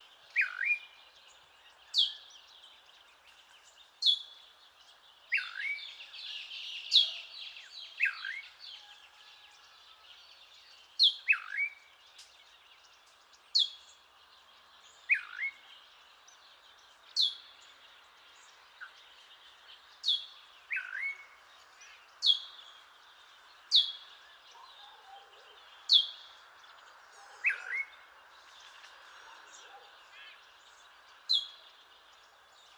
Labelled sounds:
Blue Mockingbird (Melanotis caerulescens)
- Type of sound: song
- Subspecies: caerulescens
- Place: Oaxaca, San Augustin Etla, terreno de Golf, Mexico
- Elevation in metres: 1700
- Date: 2021-02-24 07:30